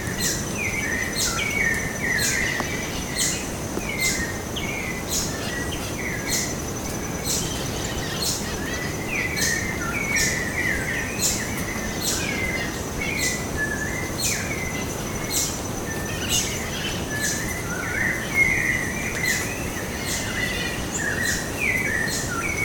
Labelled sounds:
Buff-browed Foliage-gleaner (Syndactyla rufosuperciliata)
- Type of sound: call